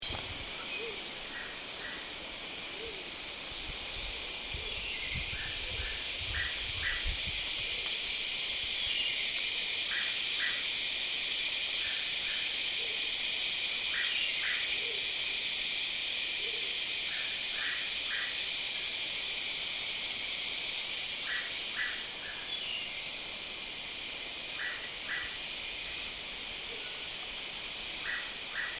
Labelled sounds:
Hooded Pitta (Pitta sordida)
- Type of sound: song
- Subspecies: sordida
- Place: Siquijor; Bandila, Philippines
- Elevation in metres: 500
- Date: 2010-05-10
- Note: Previously published on AVoCet as AV10815. Certainty: 100%. ID determined by: not specifically indicated; recordist normally sees birds recorded and indicates if any question. GPS: recordist's estimate